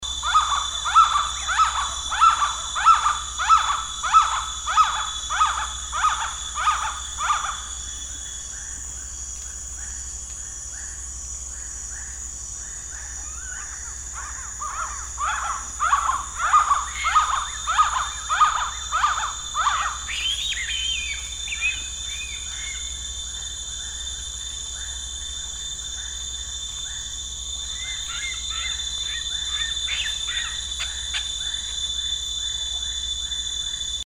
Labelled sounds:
Bushy-crested Hornbill (Anorrhinus galeritus)
- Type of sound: call, calls (two types)
- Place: Kinabatangan Jungle Camp, Lower Kinabatangan River, Sabah, Borneo, Malaysia
- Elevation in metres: 15
- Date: 2009-03-04 18:20